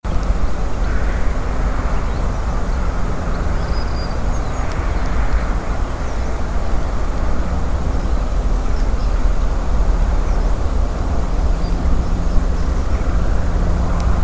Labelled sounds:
Yellow-browed Warbler (Phylloscopus inornatus)
- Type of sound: call
- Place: Bonchurch Down (near Ventnor), Isle of Wight, England, United Kingdom
- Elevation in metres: 160
- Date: 2020-10-09 08:00
- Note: 00:06. 00:10